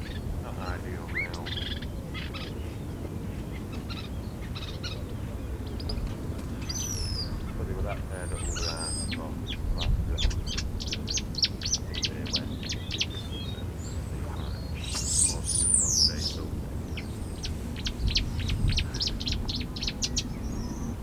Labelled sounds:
Marsh Warbler (Acrocephalus palustris)
- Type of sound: song